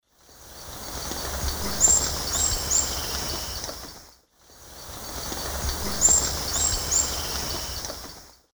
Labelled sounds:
Rufous-breasted Piculet (Picumnus rufiventris)
- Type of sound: call
- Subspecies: rufiventris
- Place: Sucumbíos: 'La Selva Jungle Lodge', n bank Río Napo, Ecuador
- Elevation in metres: 250
- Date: 1995-01-25